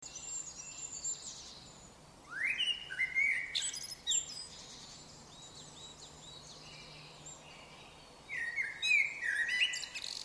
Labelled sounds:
Common Blackbird (Turdus merula)
- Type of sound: song
- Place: Königstuhl Heidelberg, Germany
- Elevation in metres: 350
- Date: 2017-04-27 10:15